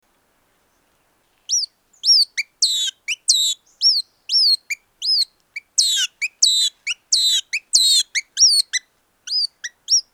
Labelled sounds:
Black-chested Mountain Tanager (Cnemathraupis eximia)
- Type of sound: song
- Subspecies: chloronota
- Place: Yanacocha reserve, Pichincha, Ecuador
- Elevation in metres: 4200
- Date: 2013-09-20 06:30
- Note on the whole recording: natural vocalization; song from one of a pair of birds moving through low roadside scrub adjacent to elfin forest. The other of the pair is audible in the background at various times during the cut